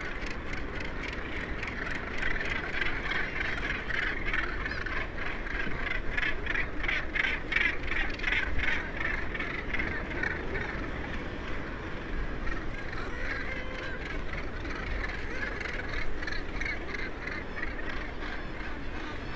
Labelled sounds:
Northern Gannet (Morus bassanus)